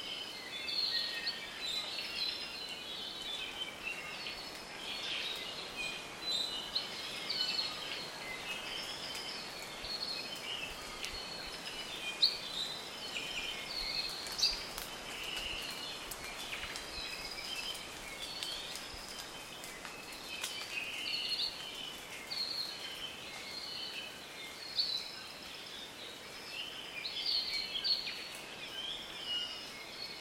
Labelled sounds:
Hawaii Creeper (Loxops mana)